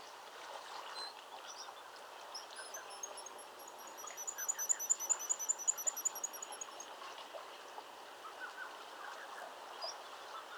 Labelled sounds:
Black Guillemot (Cepphus grylle)